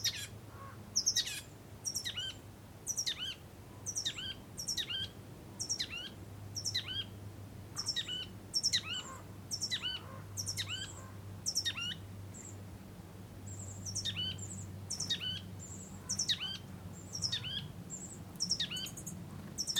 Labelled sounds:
Oak Titmouse (Baeolophus inornatus)
- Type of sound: song